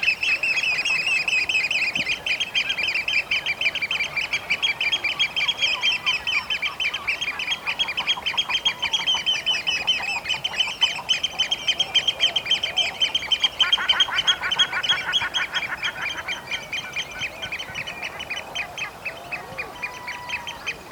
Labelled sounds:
Eurasian Oystercatcher (Haematopus ostralegus)
- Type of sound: display song